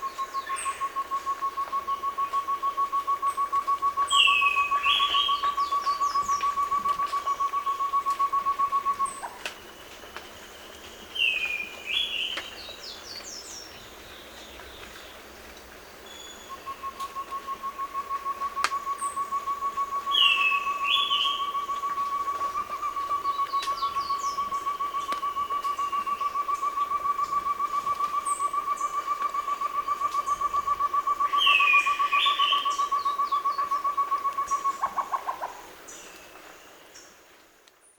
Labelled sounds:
Short-tailed Antthrush (Chamaeza campanisona)
- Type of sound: song